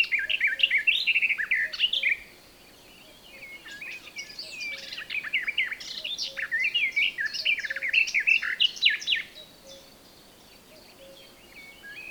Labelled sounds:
Garden Warbler (Sylvia borin)
- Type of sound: song